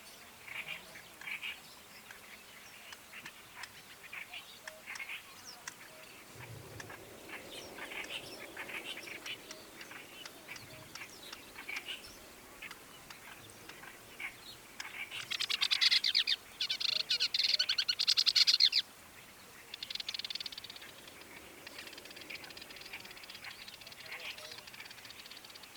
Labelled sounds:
Sykes's Warbler (Iduna rama)